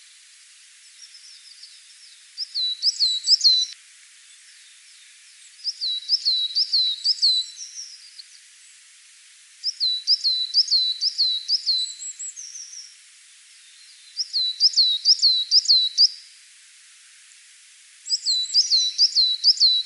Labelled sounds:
Coal Tit (Periparus ater)
- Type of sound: song